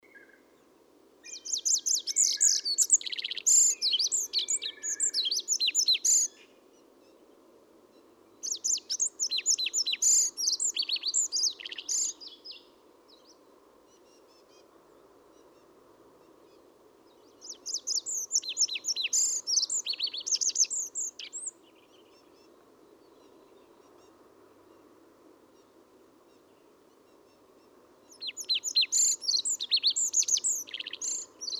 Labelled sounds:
Olive-backed Pipit (Anthus hodgsoni)
- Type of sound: song
- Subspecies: yunnanensis
- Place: Chuluut Gol, Mongolia
- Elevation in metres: 2240
- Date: 2013-05-24 07:23